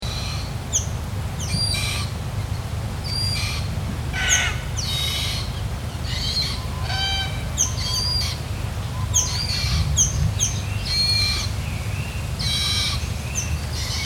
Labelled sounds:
Red-tailed Black Cockatoo (Calyptorhynchus banksii)
- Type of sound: call
- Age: adult
- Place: Kakadu, West Arnhem Region, Northern Territory, Australia
- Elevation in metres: 10
- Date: 2023-08-13 12:30
- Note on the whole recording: Two birds; I think one is a juvenile begging but need to confirm. Recorded in picnic ground at the cultural centre